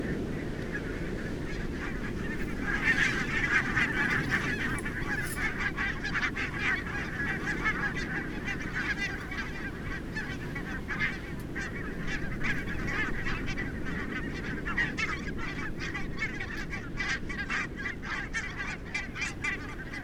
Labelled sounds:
Barnacle Goose (Branta leucopsis)
- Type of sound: call, flight call
- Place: Ruthwell, Dumfries and Galloway, Scotland, United Kingdom
- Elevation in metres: 10
- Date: 2022-01-29 08:21